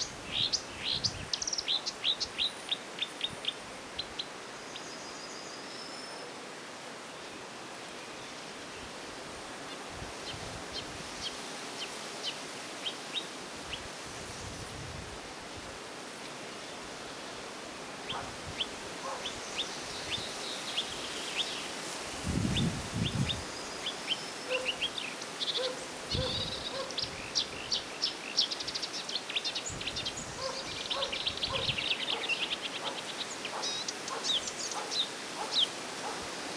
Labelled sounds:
Marsh Warbler (Acrocephalus palustris)